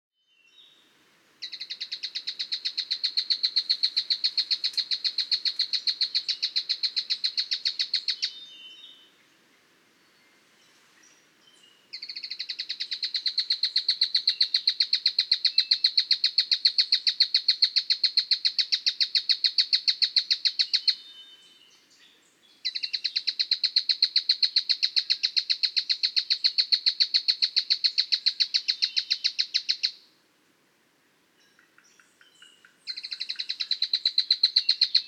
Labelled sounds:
Silvery-fronted Tapaculo (Scytalopus argentifrons)
- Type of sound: song
- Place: Sendero los Quetzales (Cerro Punta side), Panama
- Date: 2015-03-02 11:00